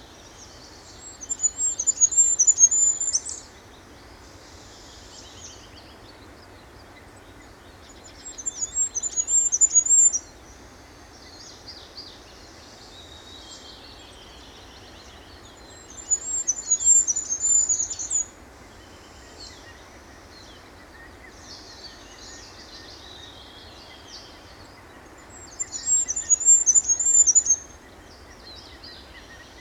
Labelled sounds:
Goldcrest (Regulus regulus)
- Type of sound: song